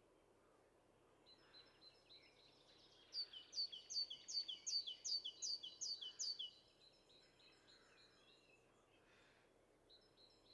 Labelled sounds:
Great Tit (Parus major)
- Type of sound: song